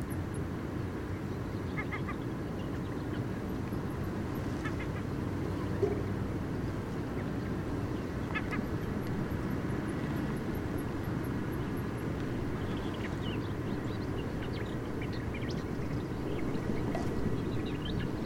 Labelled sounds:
Lesser Whitethroat (Curruca curruca)